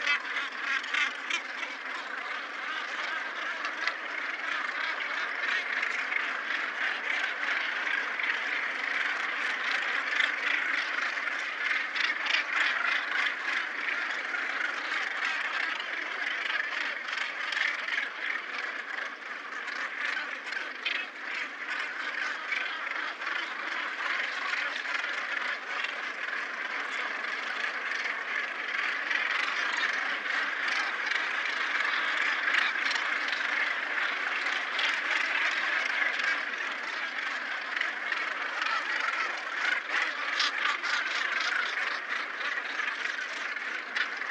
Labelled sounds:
Northern Gannet (Morus bassanus)
- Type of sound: call